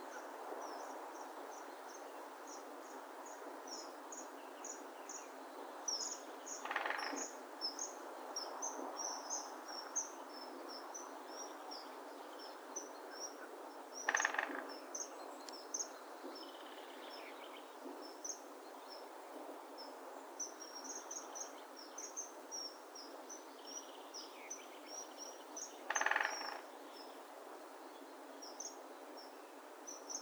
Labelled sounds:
Common Kingfisher (Alcedo atthis)